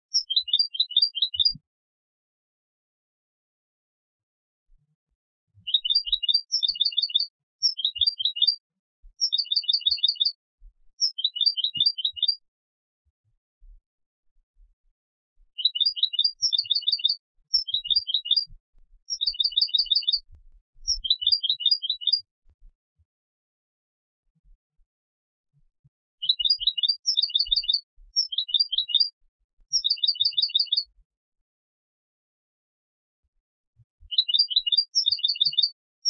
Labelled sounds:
European Goldfinch (Carduelis carduelis)
- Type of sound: song